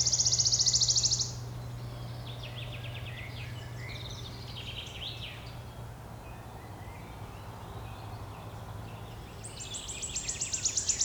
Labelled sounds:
Wood Warbler (Phylloscopus sibilatrix)
- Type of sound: song